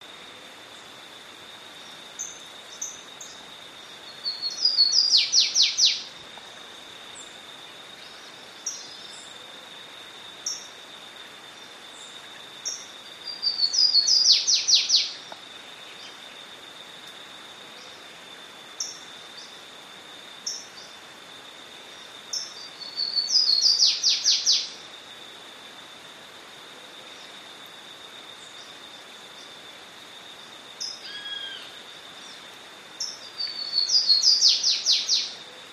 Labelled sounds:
Flavescent Warbler (Myiothlypis flaveola)
- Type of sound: call, song
- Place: Belo Vale, Minas Gerais, Brazil
- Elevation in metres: 800
- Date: 2013-04-24 08:30